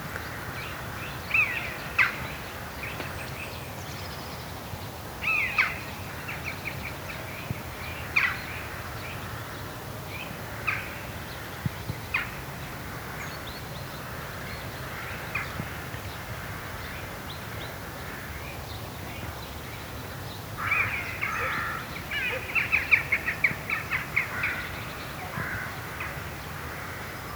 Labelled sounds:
Common Buzzard (Buteo buteo)
- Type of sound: flight call
- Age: adult
- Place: Lussparz, Austria
- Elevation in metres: 140
- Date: 2023-01-07 11:00
- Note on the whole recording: the Morava river, the alluvial forest, clear sky, +8 degrees Celsius, high-passed and normalized